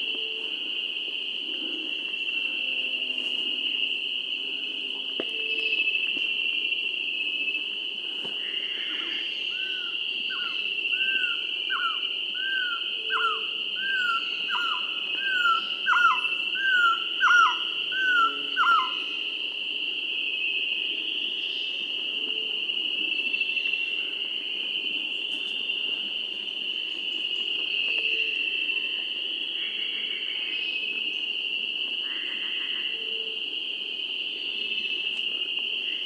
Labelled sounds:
White-tipped Quetzal (Pharomachrus fulgidus)
- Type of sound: song